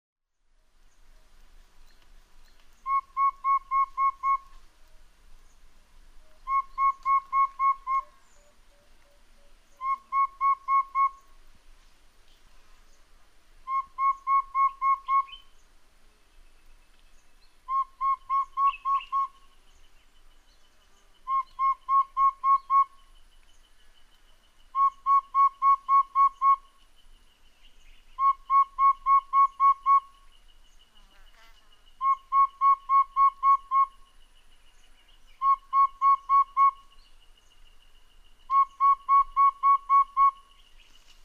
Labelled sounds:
White-spotted Flufftail (Sarothrura pulchra)
- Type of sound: song
- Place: Ebekawopa (Abrafo)--"stingless bee center" forest patch, Ghana
- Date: 2022-03-23 10:00